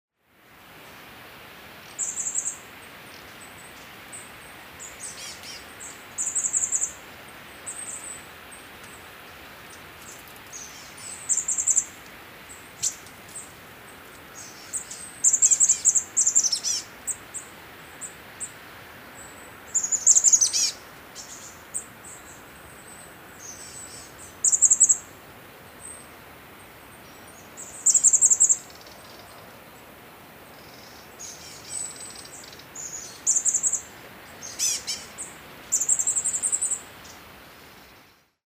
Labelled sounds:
Chestnut-backed Chickadee (Poecile rufescens)
- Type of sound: call
- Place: Patrick Point State Park, Humboldt County, California, United States
- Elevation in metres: 100
- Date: 2017-01-27 10:18